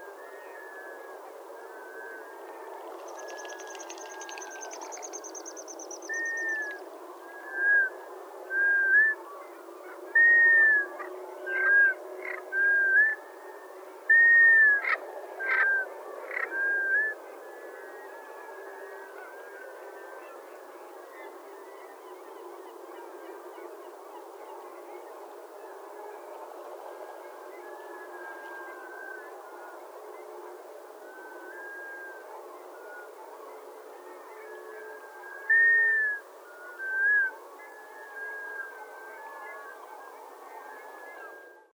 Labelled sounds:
Black Scoter (Melanitta americana)